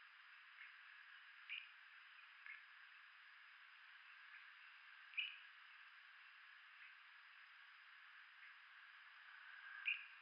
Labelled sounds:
Swainson's Thrush (Catharus ustulatus)
- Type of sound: call